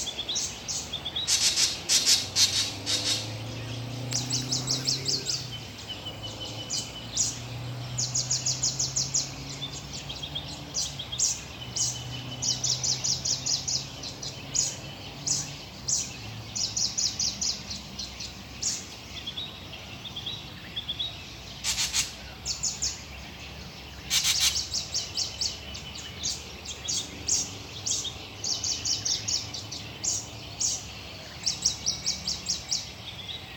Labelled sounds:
Red-headed Myzomela (Myzomela erythrocephala)
- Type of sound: song